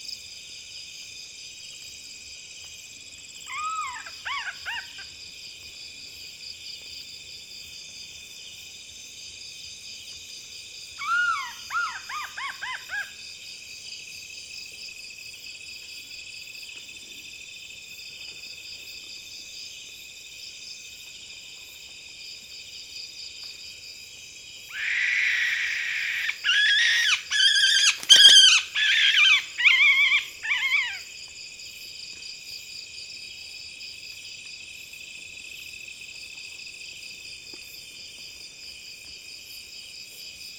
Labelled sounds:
Moluccan Owlet-nightjar (Aegotheles crinifrons)